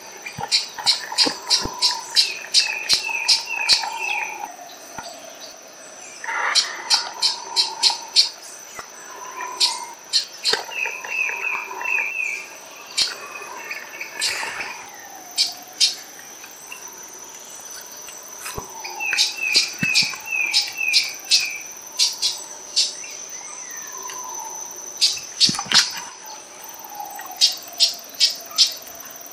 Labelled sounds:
Wedge-billed Woodcreeper (Glyphorynchus spirurus)
- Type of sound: song
- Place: Presidente Figueiredo, Amazonas, Brazil
- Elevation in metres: 70
- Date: 2019-08-03 7:28